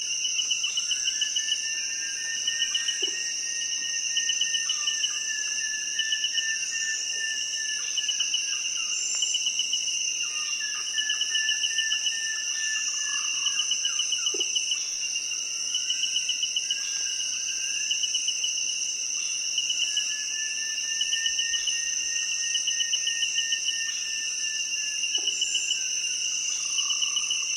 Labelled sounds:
Chocolate-backed Kingfisher (Halcyon badia)
- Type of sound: song
- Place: Parc National de la Forêt de Taï, Ivory Coast
- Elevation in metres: 130
- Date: 2018-04-16 06:00
- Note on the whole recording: Originally uploaded as a Dusky long-tailed Cuckoo (long type song)